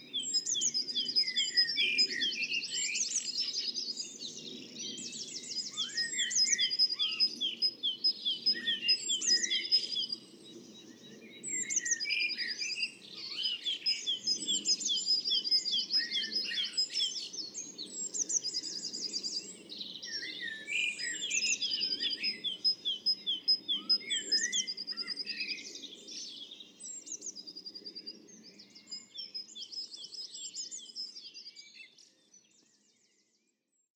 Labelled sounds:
Great Tit (Parus major)
- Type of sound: song